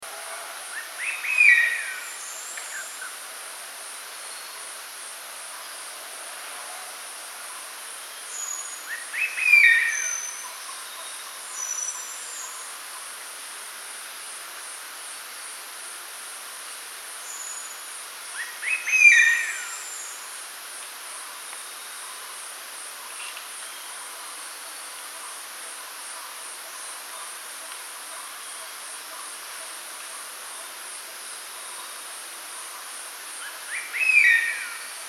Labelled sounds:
Sumatran Trogon (Apalharpactes mackloti)
- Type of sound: song
- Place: Mount Kerinci, West Sumatra, Sumatra, Indonesia
- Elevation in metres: 1905
- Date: 2016-07-04 08:00